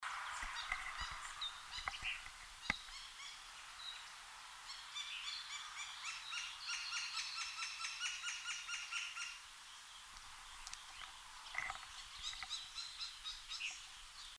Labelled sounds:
Gila Woodpecker (Melanerpes uropygialis)
- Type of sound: call
- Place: San Pedro River National Conservation Area (San Pedro House), Cochise County, Arizona, United States
- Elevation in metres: 1200
- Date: 2016-08-19 06:30